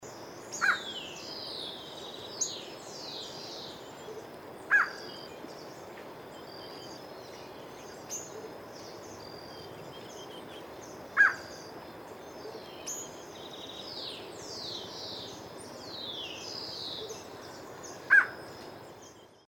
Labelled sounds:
Bar-crested Antshrike (Thamnophilus multistriatus)
- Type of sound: Call A
- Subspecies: brachyurus
- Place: SFF Otun-Quimbaya, Pereira, Risaralda, C Andes, Colombia
- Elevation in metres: 1875
- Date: 2012-04-25 17:26